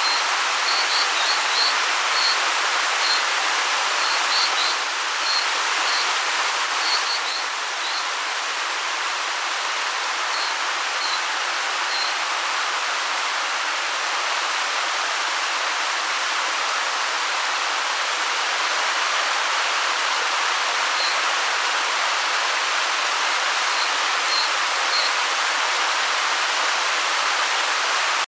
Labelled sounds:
White-capped Dipper (Cinclus leucocephalus)
- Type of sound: call